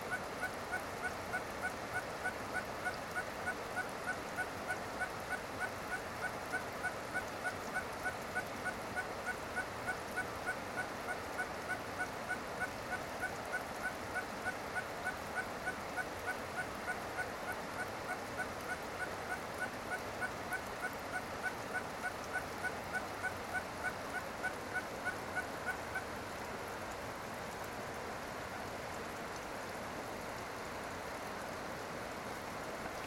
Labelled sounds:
Large-footed Tapaculo (Scytalopus macropus)
- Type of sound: song